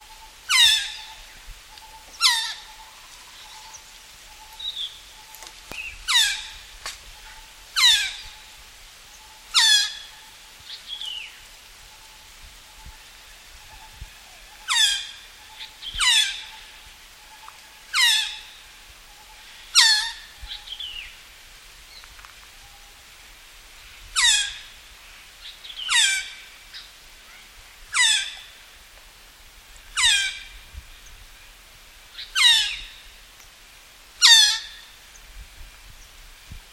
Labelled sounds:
Red-breasted Parakeet (Psittacula alexandri)
- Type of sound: call
- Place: Tambon Ban Mai, Amphoe Khon Buri, Chang Wat Nakhon Ratchasima, Thailand
- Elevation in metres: 260
- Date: 2015-02-21 07:30